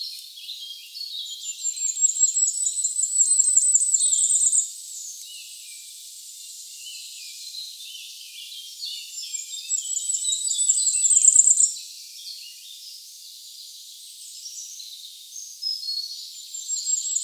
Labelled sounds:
Common Firecrest (Regulus ignicapilla)
- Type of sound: song
- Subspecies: ignicapilla
- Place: Waldgelände Frohnau, Berlin, Germany
- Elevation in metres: 50
- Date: 2019-05-24 08:30